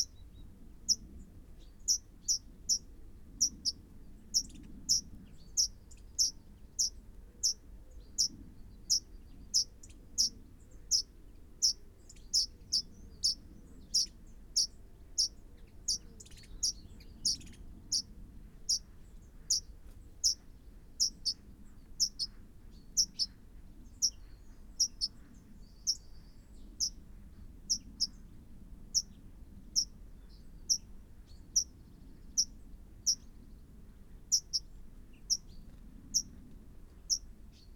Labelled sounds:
Yellowhammer (Emberiza citrinella)
- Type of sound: call